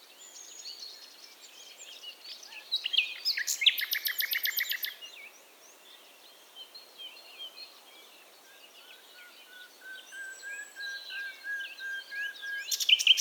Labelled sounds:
Common Nightingale (Luscinia megarhynchos)
- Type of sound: song